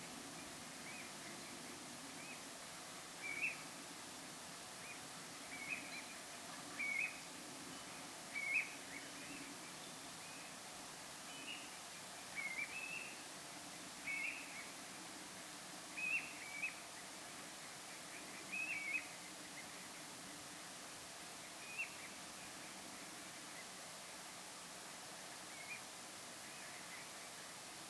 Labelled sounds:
Common Ringed Plover (Charadrius hiaticula)
- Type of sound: call, flight call, nocturnal flight call
- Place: Rochefort, Charente-Maritime, Nouvelle-Aquitaine, France
- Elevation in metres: 10
- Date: 2023-05-25 02:13